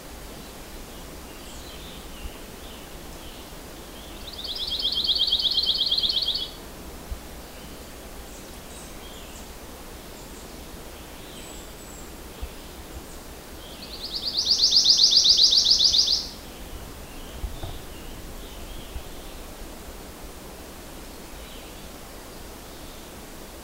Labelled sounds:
Pine Warbler (Setophaga pinus)
- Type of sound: song